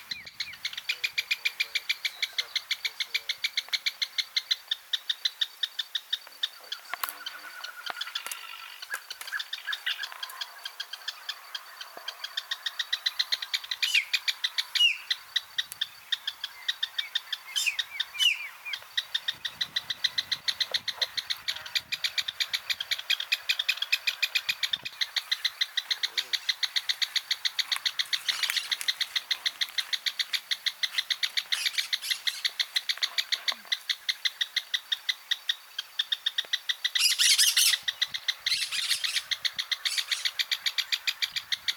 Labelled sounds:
Great Xenops (Megaxenops parnaguae)